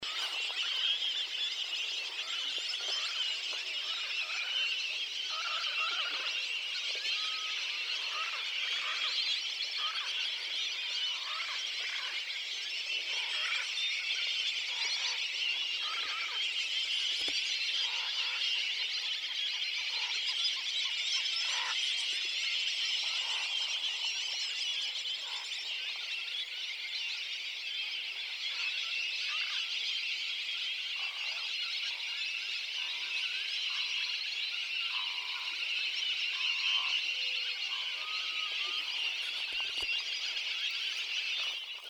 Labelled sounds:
Black-bellied Whistling Duck (Dendrocygna autumnalis)
- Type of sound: call
- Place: Hato Pinero, Laguna Alta, Cojedes, Venezuela
- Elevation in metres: 70
- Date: 2008-01-24 18:25